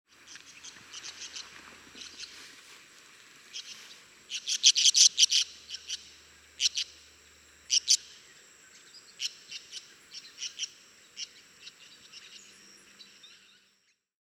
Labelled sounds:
Golden-winged Parakeet (Brotogeris chrysoptera)
- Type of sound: call
- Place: Savanna Berlijn, Para, Suriname
- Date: 2014-03-14